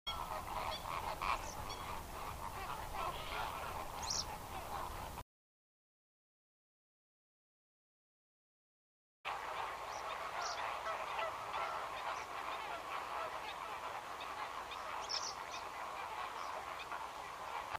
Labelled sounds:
Western Yellow Wagtail (Motacilla flava)
- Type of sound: call
- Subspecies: iberiae
- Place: dehesa de abajo, puebla del río, sevilla, andalucía, Spain
- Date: 2015-07-19